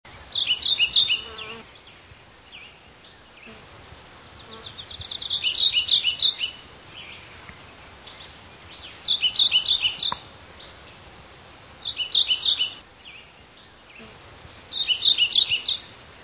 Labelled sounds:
Olive Warbler (Peucedramus taeniatus)
- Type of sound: song
- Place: Barfoot Park, Chiricahua Mtns, Arizona, United States
- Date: 2004-05-06